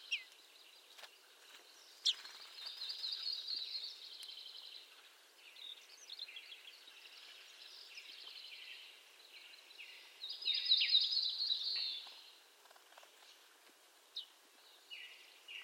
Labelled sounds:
Western Bluebird (Sialia mexicana)
- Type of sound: call